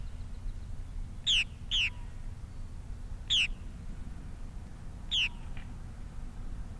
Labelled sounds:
Purple Martin (Progne subis)
- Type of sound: call
- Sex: male
- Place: 3 km south of Fishing Lake, SK, Canada
- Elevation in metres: 550
- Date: 2014-07-30 20:08
- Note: Same individual as XC194583. Modifications: HPF800 Recorded with Sennheiser ME66 /K6 and Olympus LS-14